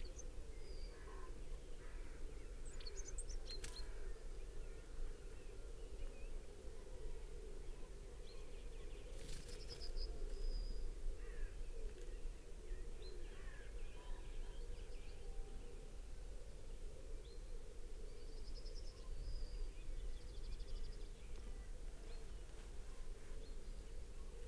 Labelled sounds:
Dunnock (Prunella modularis)
- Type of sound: call